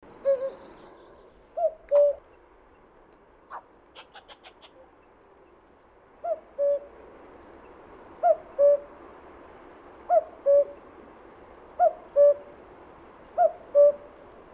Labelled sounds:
Common Cuckoo (Cuculus canorus)
- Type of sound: call
- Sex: male
- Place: Tynset, Hedmark, Norway
- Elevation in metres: 950
- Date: 2014-05-28 06:30